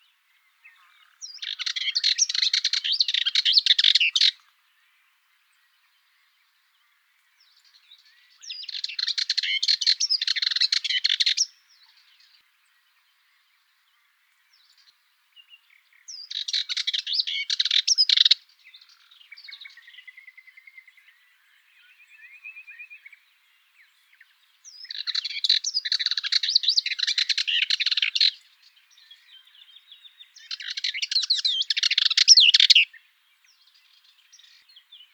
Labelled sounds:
Eastern Subalpine Warbler (Curruca cantillans)
- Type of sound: song
- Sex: male
- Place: Scansano, Provincia di Grosseto, Toscana, Italy
- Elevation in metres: 110
- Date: 2011-06-02 11:30